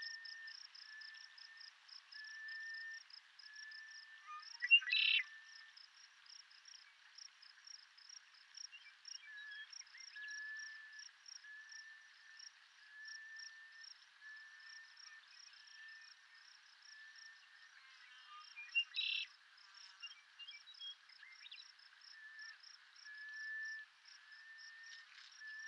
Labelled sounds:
Long-billed Curlew (Numenius americanus)
- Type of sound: song